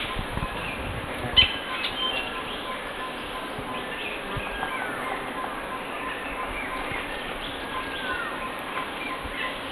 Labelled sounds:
Yellow-rumped Tinkerbird (Pogoniulus bilineatus)
- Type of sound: call
- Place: Vikongwa camp and general area, Ndundulu, Udzungwa Mts, Tanzania
- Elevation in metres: 1510
- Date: 2018-11-04 15:20
- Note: Volume increase applied using Audacity. Also, 'stop-band filter' used to filter out mid-frequency bird calls